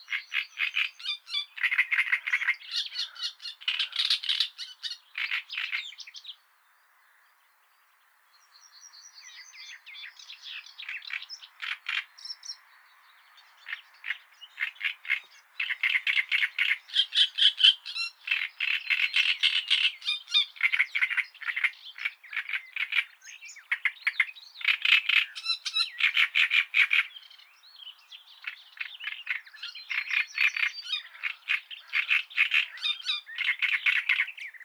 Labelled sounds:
Great Reed Warbler (Acrocephalus arundinaceus)
- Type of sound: song